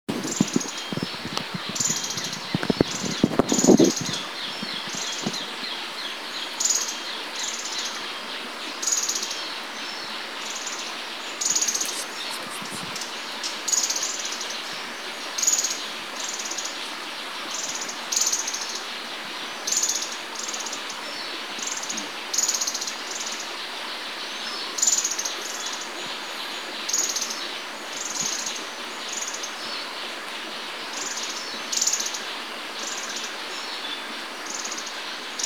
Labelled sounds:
Chapin's Flycatcher (Muscicapa lendu)
- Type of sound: call
- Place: Kinkiizi, Kanungu, Western Region, Uganda
- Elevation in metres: 1600
- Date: 2015-07-16 09:43